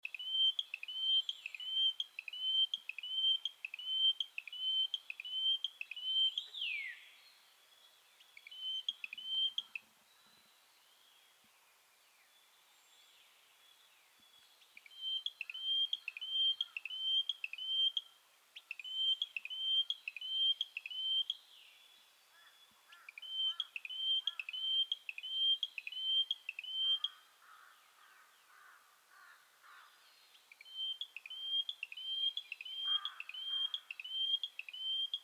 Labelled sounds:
Taiwan Bush Warbler (Locustella alishanensis)
- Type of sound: song
- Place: Heping District, Nantou County, Taichung City, Taiwan
- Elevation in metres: 2100
- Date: 2017-05-13 08:30
- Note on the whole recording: Recorded about 15 minutes hike from road in woods in Dasyueshan Forest Reserve. Overcast but no rain, temperature 17 degrees